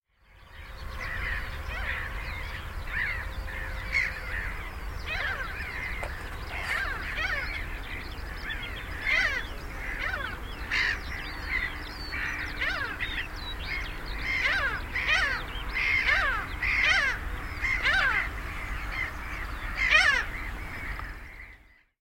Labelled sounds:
Mediterranean Gull (Ichthyaetus melanocephalus)
- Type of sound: flight call
- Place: Kiessee Mühlberg (Elbe) Ost-See, Elbe-Elster, Brandenburg, Germany
- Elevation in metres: 90
- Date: 2015-04-10 12:30
- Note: Hunting with Black-headed Gulls near the breading site